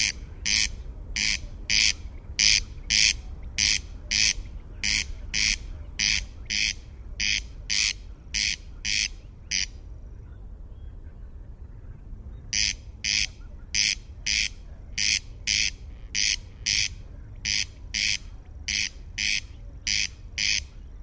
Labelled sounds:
Corn Crake (Crex crex)
- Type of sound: song